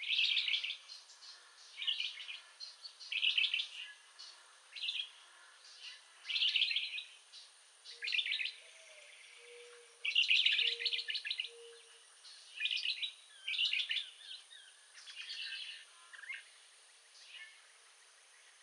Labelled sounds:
Crissal Thrasher (Toxostoma crissale)
- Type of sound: call